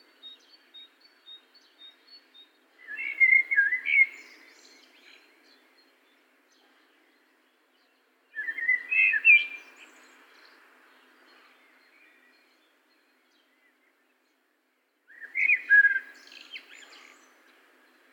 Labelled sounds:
Common Blackbird (Turdus merula)